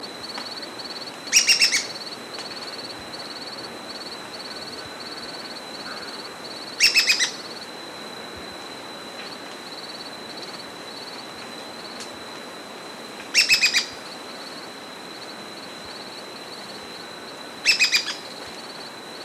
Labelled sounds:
White-throated Spadebill (Platyrinchus mystaceus)
- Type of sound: call
- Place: Upper escalera, Bolivar, Venezuela
- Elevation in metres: 1000
- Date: 2002-08-01 07:00
- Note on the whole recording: ID certainty 90%. (Archiv. tape 157 side A track 28 seq. A)